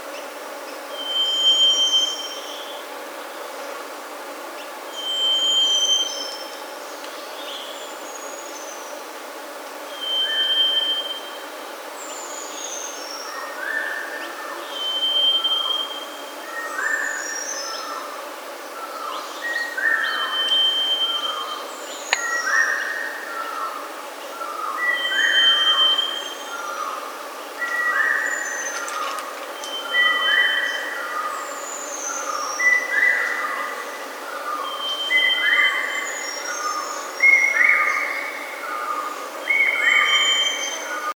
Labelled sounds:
Green Cochoa (Cochoa viridis)
- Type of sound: song